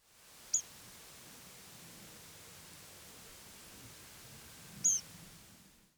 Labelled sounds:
Tree Pipit (Anthus trivialis)
- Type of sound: flight call
- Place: Trizac, Cantal, Auvergne-Rhône-Alpes, France
- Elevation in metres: 1300
- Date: 2017-09-16 07:45
- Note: Migration. High-pass filtered (500Hz, 12dB)